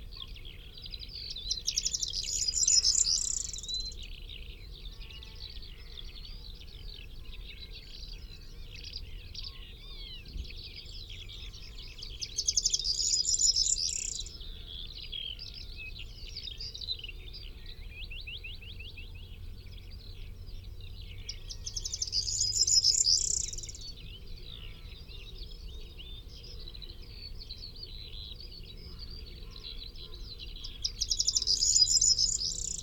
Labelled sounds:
Corn Bunting (Emberiza calandra)
- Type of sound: song